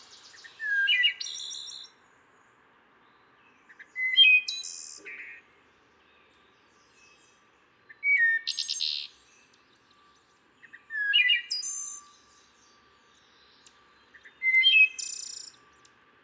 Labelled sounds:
Wood Thrush (Hylocichla mustelina)
- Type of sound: song